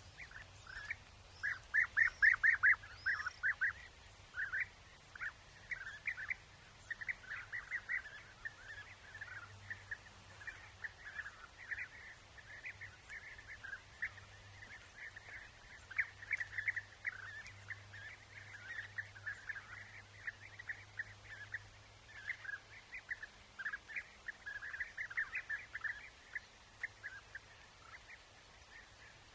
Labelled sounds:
European Bee-eater (Merops apiaster)